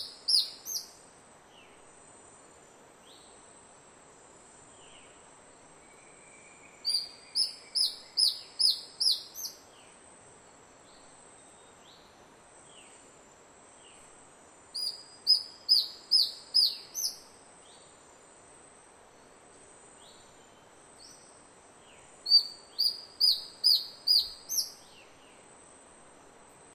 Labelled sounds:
Magdalena Antbird (Sipia palliata)
- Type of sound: song